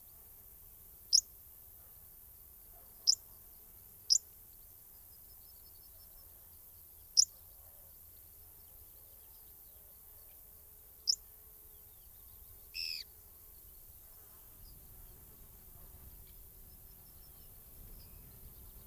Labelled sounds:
Corn Bunting (Emberiza calandra)